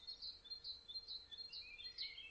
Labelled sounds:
Great Tit (Parus major)
- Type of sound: song
- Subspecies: major
- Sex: male
- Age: adult
- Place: Gmina Chrzanów (near Płaza), Powiat chrzanowski, Małopolskie, Poland
- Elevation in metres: 380
- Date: 2021-05-02 12:10